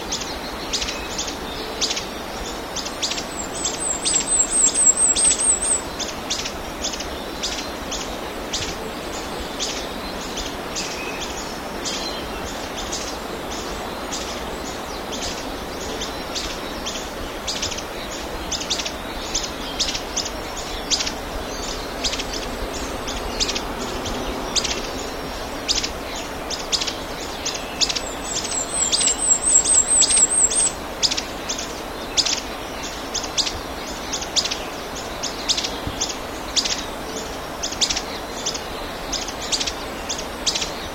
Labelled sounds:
White-throated Tyrannulet (Mecocerculus leucophrys)
- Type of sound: dawnsong